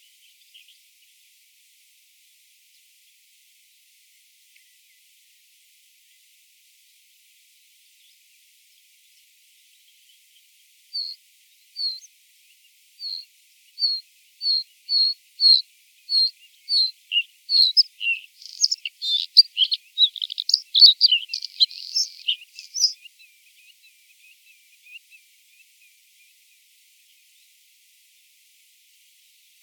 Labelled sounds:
Bluethroat (Luscinia svecica)
- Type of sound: song